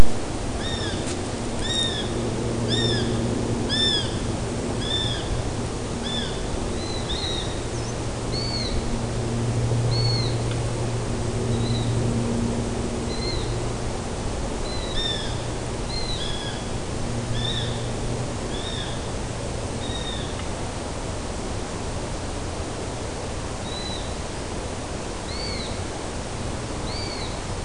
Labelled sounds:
Eurasian Sparrowhawk (Accipiter nisus)
- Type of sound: begging call
- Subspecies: nisus
- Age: juvenile
- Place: Auchinleck, East Ayrshire, Scotland, United Kingdom
- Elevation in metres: 180
- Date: 2014-08-08 09:57
- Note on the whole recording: Recorded on Samsung Galaxy Ace phone and amplified in Audacity. Begging calls of possibly 2 fledglings